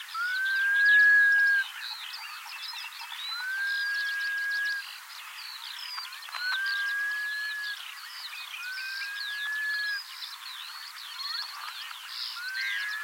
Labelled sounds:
Eurasian Curlew (Numenius arquata)
- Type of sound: call
- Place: Haeska, Matsalu National Park, Estonia
- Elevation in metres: 10
- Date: 2016-04-17 06:59